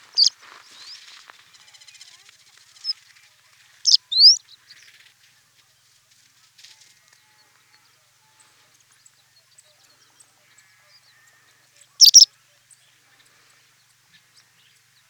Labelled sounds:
Horned Lark (Eremophila alpestris)
- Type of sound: call
- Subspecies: brandti
- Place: Tudevtei, Zavkhan, Mongolia
- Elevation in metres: 1700
- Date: 2022-09-07 08:00